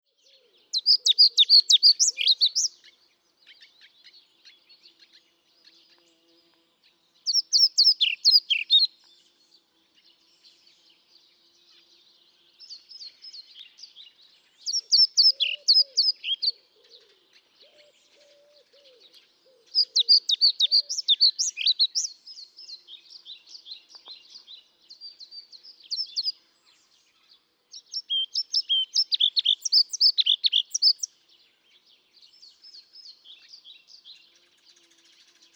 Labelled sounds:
European Pied Flycatcher (Ficedula hypoleuca)
- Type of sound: song
- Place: Källedalen, Fröstorp, Tibro, Västergötland, Sweden
- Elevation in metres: 140
- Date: 2018-05-12 08:38